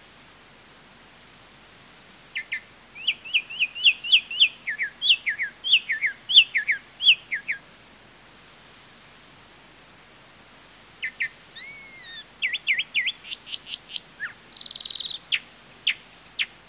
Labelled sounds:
Patagonian Mockingbird (Mimus patagonicus)
- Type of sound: song